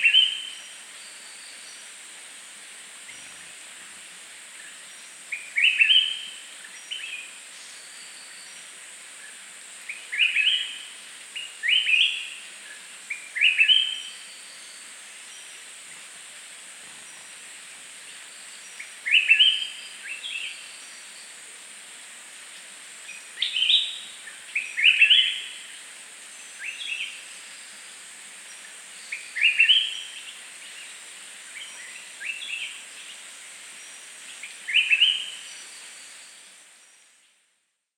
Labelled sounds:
Black-crested Bulbul (Rubigula flaviventris)
- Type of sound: song